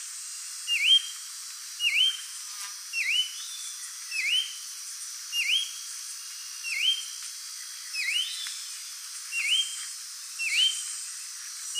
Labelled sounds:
Green-backed Becard (Pachyramphus viridis)
- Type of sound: call, song
- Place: Reserva Ecológica de Guapi Açu (REGUA), RJ, Brazil
- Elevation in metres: 30
- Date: 2015-11-23 09:00